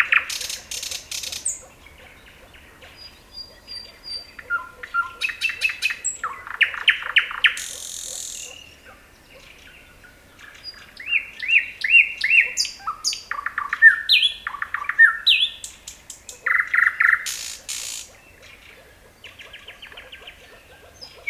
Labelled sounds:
Thrush Nightingale (Luscinia luscinia)